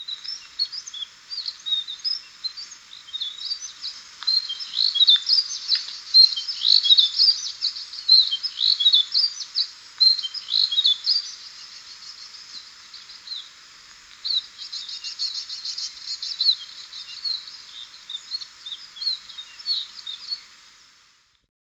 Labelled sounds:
Timberline Wren (Thryorchilus browni)
- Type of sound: alarm call, call, song
- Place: Volcan Irazu National Park, Costa Rica
- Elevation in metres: 3200
- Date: 2018-09-23 10:00